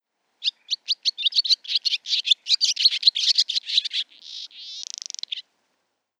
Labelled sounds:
Barn Swallow (Hirundo rustica)
- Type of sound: call
- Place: Djäkneböle, Umeå, Västerbottens län, Sweden
- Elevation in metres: 40
- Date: 2022-07-31 06:00